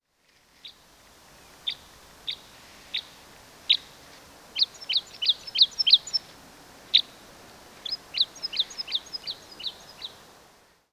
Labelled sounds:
Red Crossbill (Loxia curvirostra)
- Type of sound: flight call, song
- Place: Korvbo, Falun Municipality, Dalarnas län, Sweden
- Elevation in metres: 140
- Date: 2021-12-31 10:30